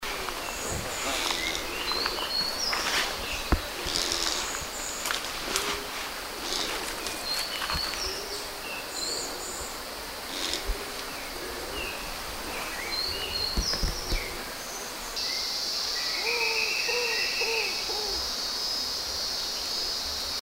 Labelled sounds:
Red-capped Coua (Coua ruficeps)
- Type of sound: call
- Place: Berenty Reserve, Toliara Prov., Madagascar
- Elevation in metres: 160
- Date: 2013-12-11 09:00
- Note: low contact calls. Also split as Green-capped Coua Coua olivaceiceps